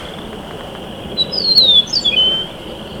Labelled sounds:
Eastern Meadowlark (Sturnella magna)
- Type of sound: song
- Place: Michigan, Oakwoods Metropark, United States
- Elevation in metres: 185
- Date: 2007-03-23